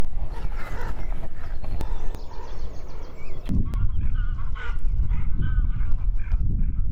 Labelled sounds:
Tufted Duck (Aythya fuligula)
- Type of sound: flight call
- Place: Peine (near Edemissen), Niedersachsen, Germany
- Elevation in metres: 60
- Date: 2021-05-09 07:15